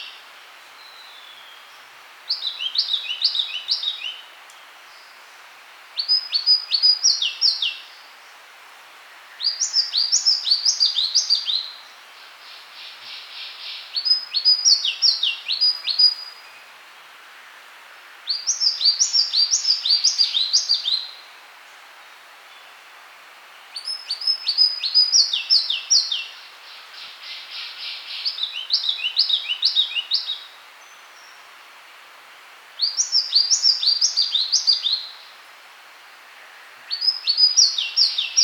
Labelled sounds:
Yellow-throated Woodland Warbler (Phylloscopus ruficapilla)
- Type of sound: song